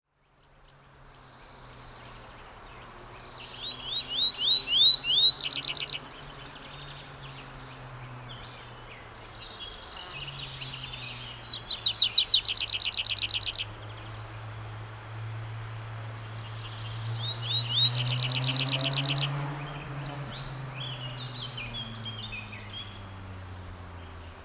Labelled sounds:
Tree Pipit (Anthus trivialis)
- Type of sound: song
- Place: Naturpark Stromberg-Heuchelberg, Baden-Württemberg, Germany
- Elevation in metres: 360
- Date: 2015-05-31
- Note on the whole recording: Perched on tree, occasionally taking off for singing in flight. Orchard close to edge of forest. Morning